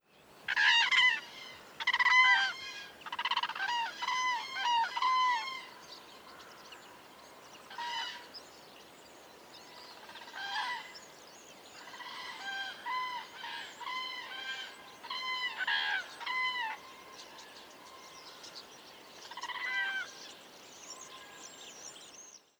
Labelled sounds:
Common Crane (Grus grus)
- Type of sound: call
- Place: Väluste, Viljandi Parish, Viljandi maakond, Estonia
- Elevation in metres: 50
- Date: 2022-08-26 07:30
- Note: A group leaving the field